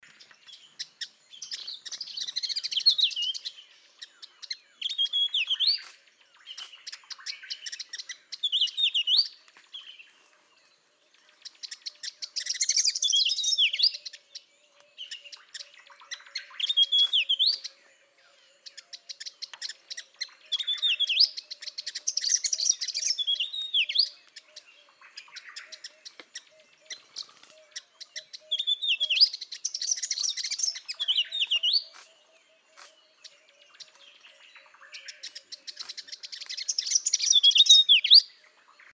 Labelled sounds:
Livingstone's Flycatcher (Erythrocercus livingstonei)
- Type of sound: song
- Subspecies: livingstonei
- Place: Gwabi River Lodge, Chirundu, Southern Province, Zambia
- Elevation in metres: 400
- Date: 2021-12-23